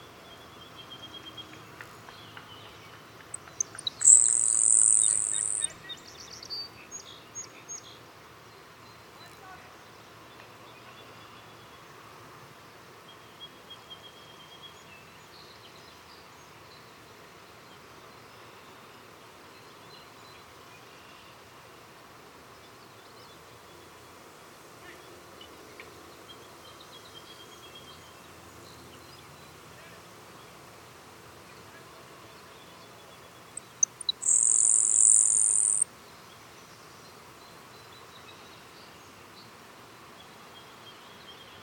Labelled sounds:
Grasshopper Sparrow (Ammodramus savannarum)
- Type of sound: song